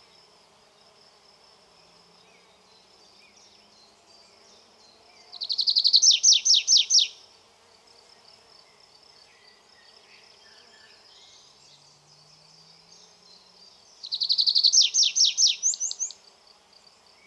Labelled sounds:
Tree Pipit (Anthus trivialis)
- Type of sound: song